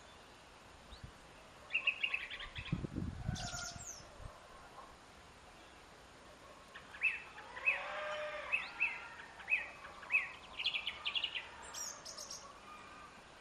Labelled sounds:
Song Thrush (Turdus philomelos)
- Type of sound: song